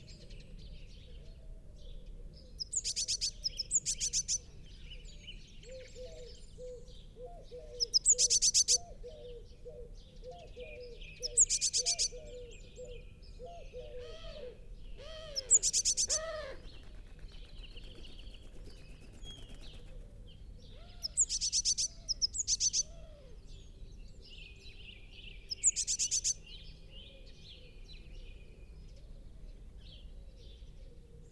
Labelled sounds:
Eurasian Blue Tit (Cyanistes caeruleus)
- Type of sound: call, song
- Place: Ryedale District (near Helperthorpe), North Yorkshire, England, United Kingdom
- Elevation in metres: 80
- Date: 2016-04-28 05:57